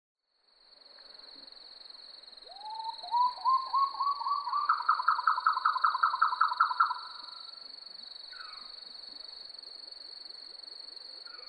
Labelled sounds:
Spotted Nightjar (Eurostopodus argus)
- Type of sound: song
- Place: Old Calder Highway, Hattah, Victoria, Australia
- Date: 2023-10-19 20:00